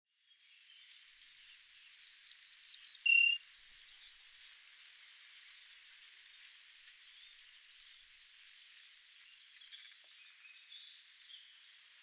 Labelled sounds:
Ortolan Bunting (Emberiza hortulana)
- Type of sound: song
- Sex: male
- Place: Gmina Ełk (near Ełk), ełcki, warmińsko-mazurskie, Poland
- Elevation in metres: 130
- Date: 2016-06-23 15:00